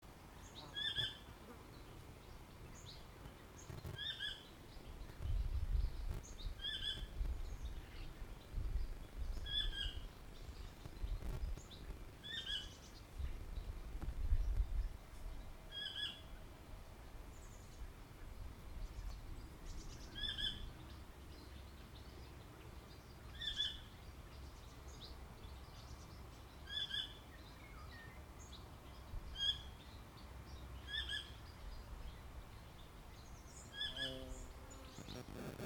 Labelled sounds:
Eurasian Golden Oriole (Oriolus oriolus)
- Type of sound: carduelis carduelis
- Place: Eğirdir, Eğirdir, Isparta, Turkey
- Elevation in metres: 900
- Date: 2022-07-31 14:00